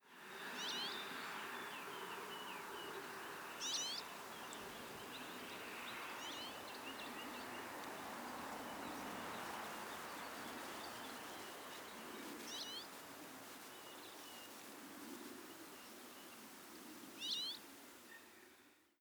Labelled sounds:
Rock Sparrow (Petronia petronia)
- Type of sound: call
- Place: Cagnac-les-Mines, Tarn, Occitanie, France
- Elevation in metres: 300
- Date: 2017-04-01 12:10